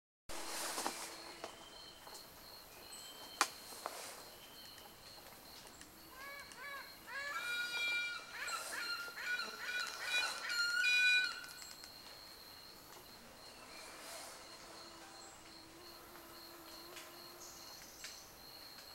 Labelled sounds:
Black-and-chestnut Eagle (Spizaetus isidori)
- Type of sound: call
- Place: Antioquia, Colombia
- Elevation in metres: 2300
- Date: 2015-04-17 11:00